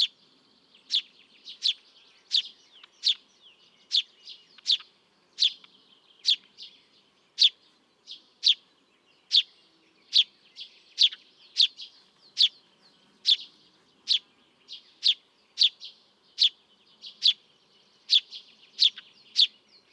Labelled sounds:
Eurasian Tree Sparrow (Passer montanus)
- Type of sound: begging call